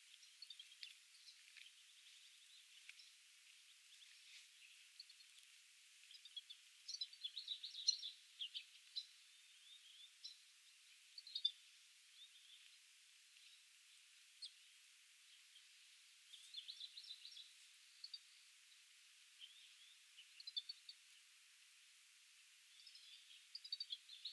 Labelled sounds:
Black-headed Greenfinch (Chloris ambigua)
- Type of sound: song